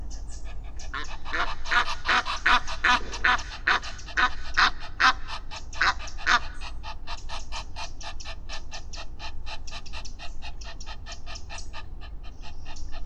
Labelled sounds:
Egyptian Goose (Alopochen aegyptiaca)
- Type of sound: call
- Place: Ile du rohrschollen - nord-est (near Strasbourg), Bas-Rhin, Grand Est, France
- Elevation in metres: 140
- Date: 2023-10-22 09:46